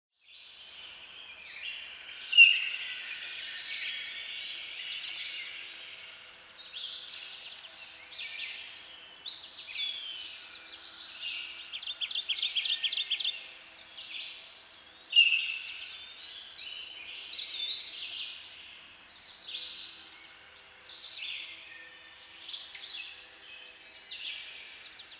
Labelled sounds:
Baltimore Oriole (Icterus galbula)
- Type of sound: call
- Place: Wyalusing State Park, Wisconsin, United States
- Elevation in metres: 340
- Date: 2011-05-22 09:41